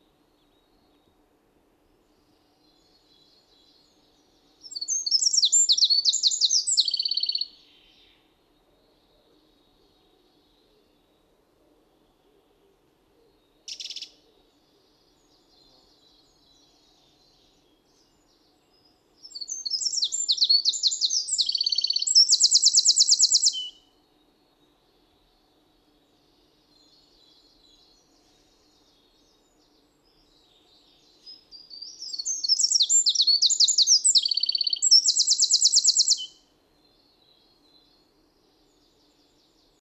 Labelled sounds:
Eurasian Wren (Troglodytes troglodytes)
- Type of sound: song